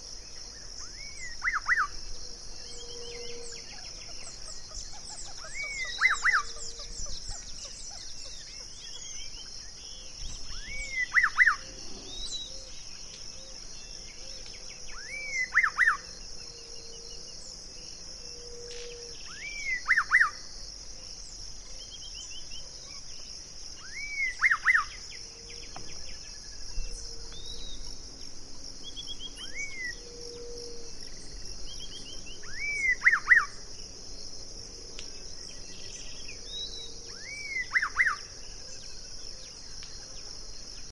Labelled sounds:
Moustached Wren (Pheugopedius genibarbis)
- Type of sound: call